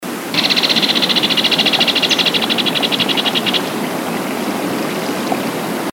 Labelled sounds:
Striated Earthcreeper (Geocerthia serrana)
- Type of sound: song
- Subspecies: serrana
- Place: Lima: above Hortigal, Peru
- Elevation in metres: 4000
- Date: 1987-03-08
- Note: Polylepis woodland